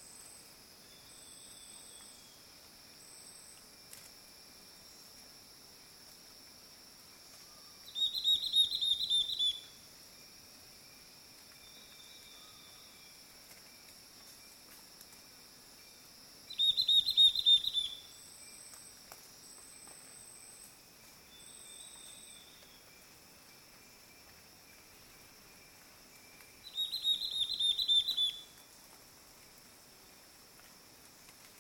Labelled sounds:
Ferruginous-backed Antbird (Myrmoderus ferrugineus)
- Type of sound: song